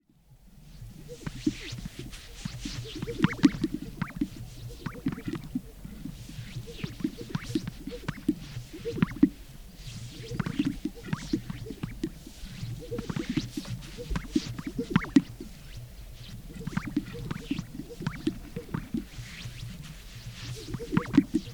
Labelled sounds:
Sage Grouse (Centrocercus urophasianus)
- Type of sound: song
- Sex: male
- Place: Grouse lek, Jackson County, Colorado, United States
- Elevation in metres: 2600
- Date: 2017-04-30 5:12
- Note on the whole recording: At the lek. Wing territoral fighting at 0:44, 0:49, 1:38, 1:47 and 2:11